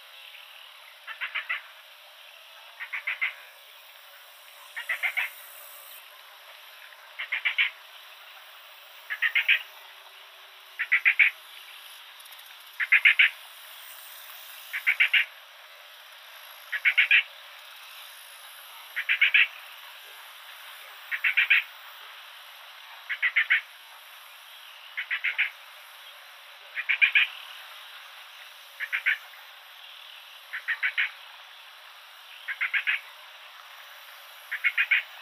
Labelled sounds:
Least Bittern (Ixobrychus exilis)
- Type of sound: call